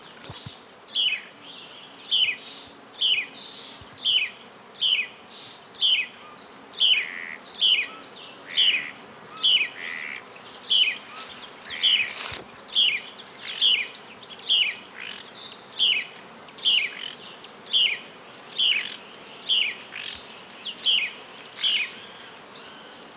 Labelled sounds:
Hutton's Vireo (Vireo huttoni)
- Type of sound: song
- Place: Volcán del Fuego, Jalisco, Mexico
- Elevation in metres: 1200
- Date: 2002-03-26 10:30
- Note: ID certainty 100%. (Archiv. tape 142 side A track 38 seq. B)